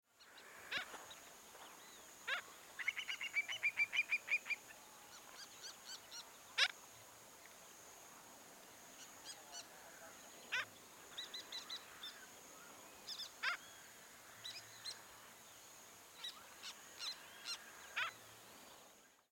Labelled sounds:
Black Skimmer (Rynchops niger)
- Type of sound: call
- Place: French Guiana Awala-Yalimapo, Pointe Isere, French Guiana
- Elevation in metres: 1
- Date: 2008-06-10